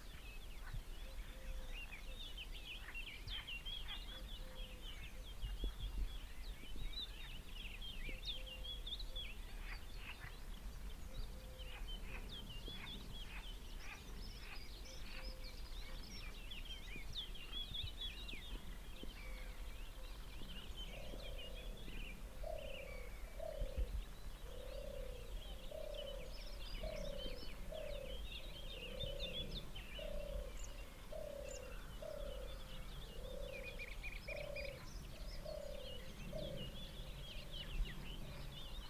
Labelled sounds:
European Turtle Dove (Streptopelia turtur)
- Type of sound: song